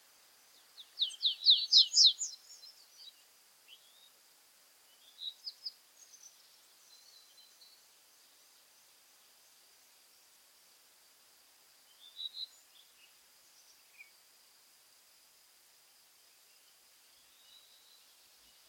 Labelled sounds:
Semicollared Flycatcher (Ficedula semitorquata)
- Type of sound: song